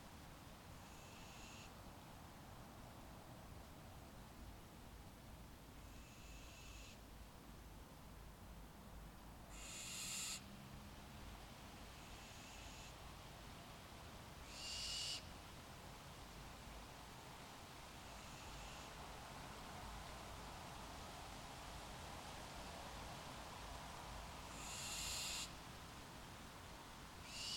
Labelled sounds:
Western Barn Owl (Tyto alba)
- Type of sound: begging call